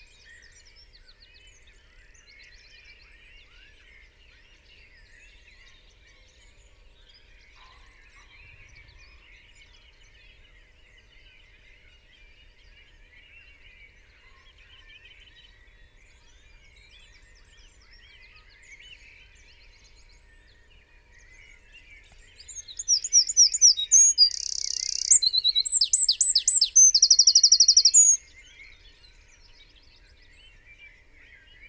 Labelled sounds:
Eurasian Wren (Troglodytes troglodytes)
- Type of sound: song